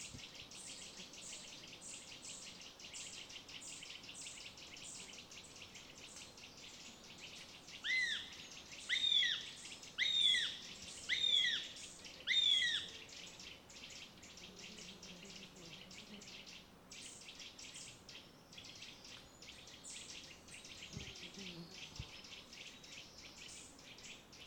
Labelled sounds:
Northern Goshawk (Accipiter gentilis)